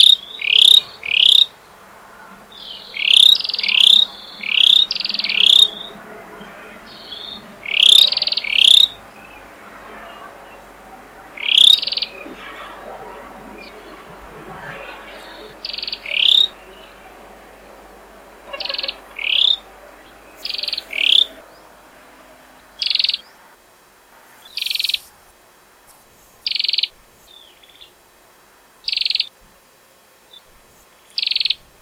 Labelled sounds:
Cambodian Tailorbird (Orthotomus chaktomuk)